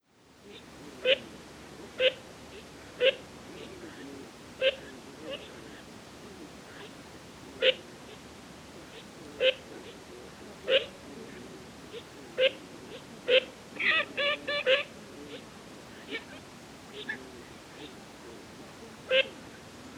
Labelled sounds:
Eurasian Teal (Anas crecca)
- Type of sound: alarm call, call
- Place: Koguva, Muhu, Saare maakond, Estonia
- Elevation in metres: 0
- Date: 2020-10-11 19:00